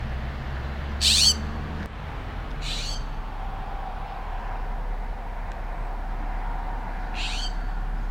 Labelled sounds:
California Scrub Jay (Aphelocoma californica)
- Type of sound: call
- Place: Navarro Winery, Mendocino County, California, United States
- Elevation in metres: 80
- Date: 2015-12-12 13:39